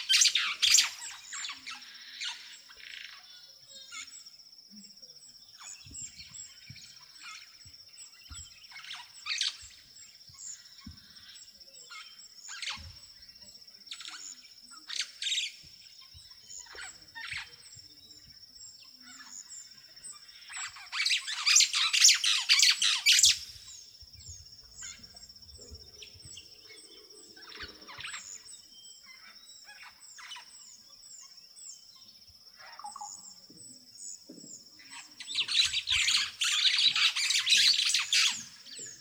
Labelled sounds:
White-browed Sparrow-Weaver (Plocepasser mahali)
- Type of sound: song